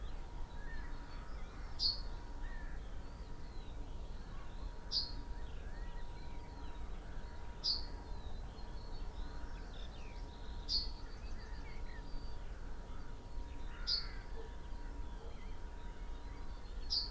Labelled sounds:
Carrion Crow (Corvus corone)
- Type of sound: begging call, call
- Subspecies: corone
- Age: adult, nestling
- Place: Ryedale District (near Weaverthorpe), North Yorkshire, England, United Kingdom
- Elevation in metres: 140
- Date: 2023-05-23 05:02
- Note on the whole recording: Crow's nest call soundscape ... unattended time edited extended recording ... background noise ... parent visits ... 07:00 ... 16:20 ... 22:30 ... 24:40 ... 27:10 ... etc